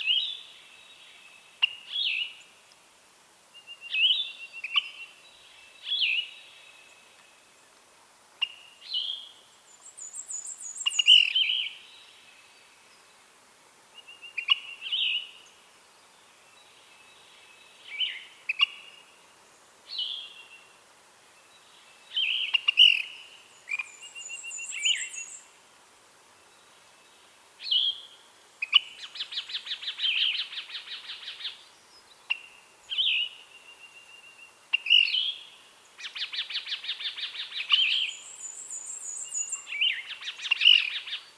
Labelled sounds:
Yellow-throated Vireo (Vireo flavifrons)
- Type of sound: song